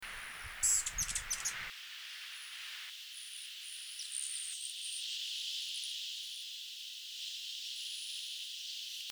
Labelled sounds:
Ruby-throated Hummingbird (Archilochus colubris)
- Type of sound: call
- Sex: male
- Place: Lowell Point, Kenai Peninsula, Alaska, United States
- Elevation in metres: 30
- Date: 2015-06-05 18:30